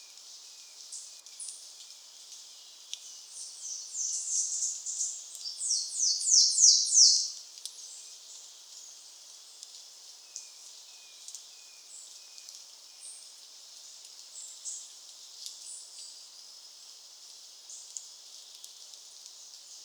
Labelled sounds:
Golden-crowned Warbler (Basileuterus culicivorus)
- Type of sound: song